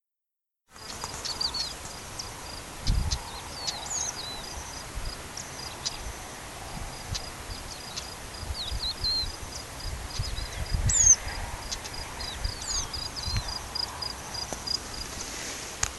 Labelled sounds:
Siberian Stonechat (Saxicola maurus)
- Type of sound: call
- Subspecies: hemprichii
- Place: Bnei Shimon Regional Council, Southern District, Israel
- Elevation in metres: 220
- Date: 2013-10-16 09:00